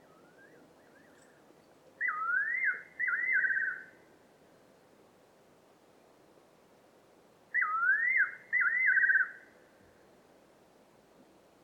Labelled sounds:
Fiery-necked Nightjar (Caprimulgus pectoralis)
- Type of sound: song
- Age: adult
- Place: 12 Willeton Road (near Makhanda), Western District, Eastern Cape, South Africa
- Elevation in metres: 600
- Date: 2021-09-27 06:00
- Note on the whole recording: Nightjar heard calling just before the dawn chorus on a warm, calm morning in springtime